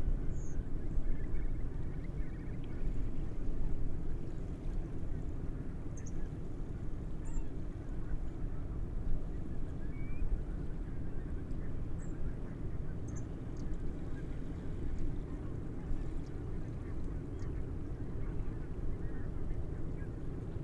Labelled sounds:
Pink-footed Goose (Anser brachyrhynchus)